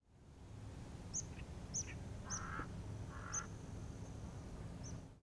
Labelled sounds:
Water Pipit (Anthus spinoletta)
- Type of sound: flight call
- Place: Ain al-Fayda, Abu Dhabi, United Arab Emirates
- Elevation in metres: 220
- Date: 2020-12-03 09:00
- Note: Flight call of one bird flying over shallow wetland